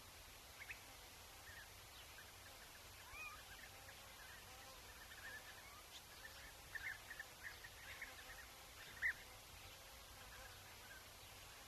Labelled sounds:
European Bee-eater (Merops apiaster)